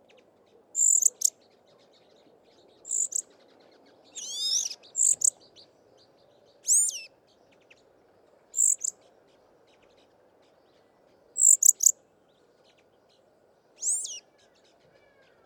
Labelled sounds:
Fiscal Flycatcher (Melaenornis silens)
- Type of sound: song